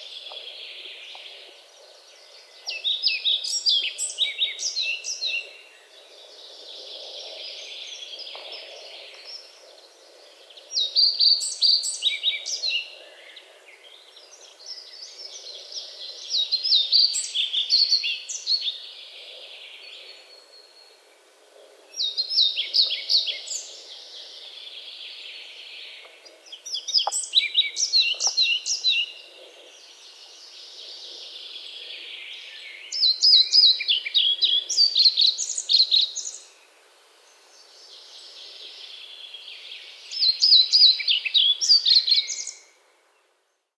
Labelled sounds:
European Pied Flycatcher (Ficedula hypoleuca)
- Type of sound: song